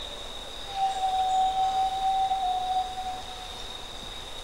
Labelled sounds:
Slaty-breasted Tinamou (Crypturellus boucardi)
- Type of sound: song
- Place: Bonampak, Chiapas, Mexico
- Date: 2003-04-11 10:00
- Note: ID certainty 100%. (Archiv. tape 164 side A track 26 seq. B)